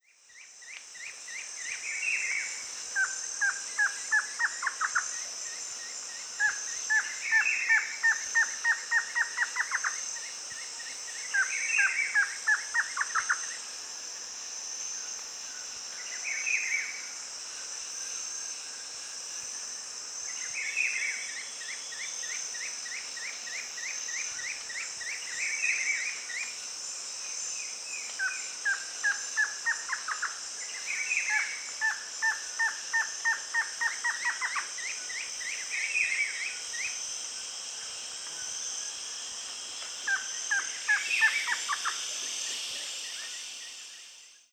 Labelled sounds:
Northern Slaty Antshrike (Thamnophilus punctatus)
- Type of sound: song
- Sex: male
- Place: Ramal Pau de Rosa, Manaus, Amazonas, Brazil
- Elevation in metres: 90
- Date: 2019-03-23 08:40
- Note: Terra firme, secondary growth